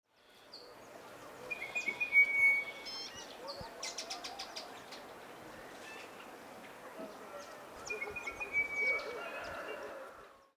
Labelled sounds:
Orange-breasted Bushshrike (Chlorophoneus sulfureopectus)
- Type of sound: song
- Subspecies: similis
- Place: West Pokot County, Kenya
- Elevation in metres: 1500
- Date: 2018-11-07 08:30